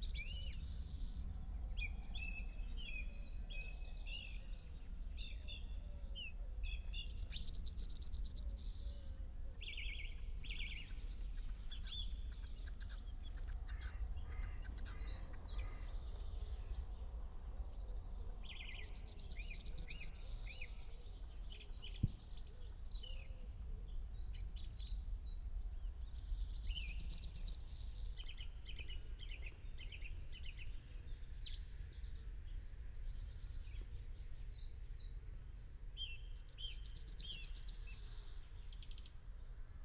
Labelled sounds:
Yellowhammer (Emberiza citrinella)
- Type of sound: song